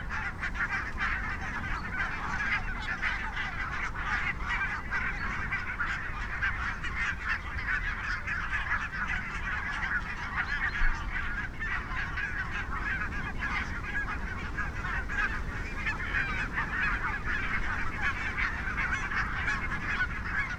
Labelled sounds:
Barnacle Goose (Branta leucopsis)